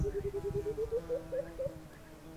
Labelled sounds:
White-browed Coucal (Centropus superciliosus)
- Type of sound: call
- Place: Abha, Asir Principality, Aseer Province, Saudi Arabia
- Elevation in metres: 1600
- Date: 2023-10-13 09:00